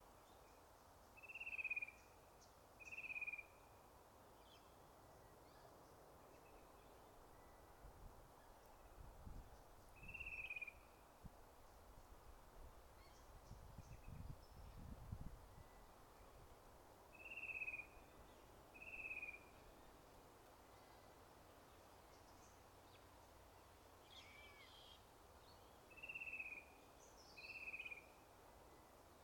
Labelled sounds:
Fan-tailed Cuckoo (Cacomantis flabelliformis)
- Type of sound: song
- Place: Bold Park, Cambridge, Western Australia, Australia
- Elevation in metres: 70
- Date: 2021-06-04 10:00
- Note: High-pass filter run in Audacity to remove some background noise. One bird (unseen, but other individuals of same species seen later) calling from nearby. Multiple recordings made of this individual. See XC654079